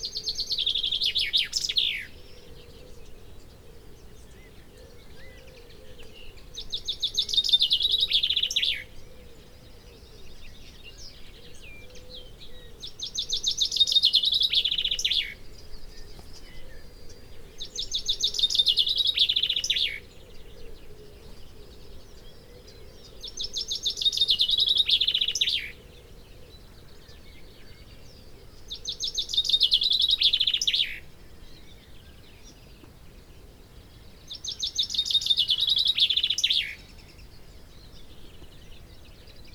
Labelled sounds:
Common Chaffinch (Fringilla coelebs)
- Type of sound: song